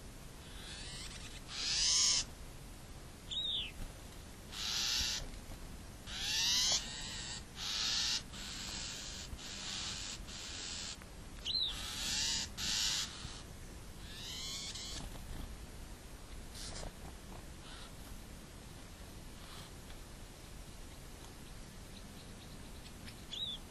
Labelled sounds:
Hutton's Vireo (Vireo huttoni)
- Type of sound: call